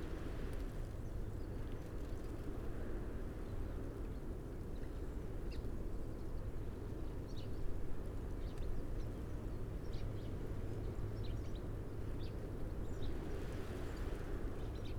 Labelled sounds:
Eurasian Tree Sparrow (Passer montanus)
- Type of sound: call